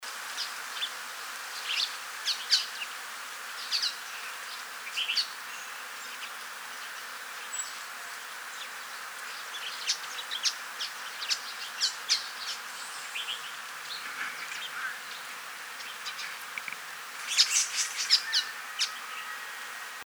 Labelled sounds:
Rüppell's Weaver (Ploceus galbula)
- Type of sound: call
- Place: Alsawalimah, Sabya, Jazan Province, Saudi Arabia
- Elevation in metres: 40
- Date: 2021-12-05 15:31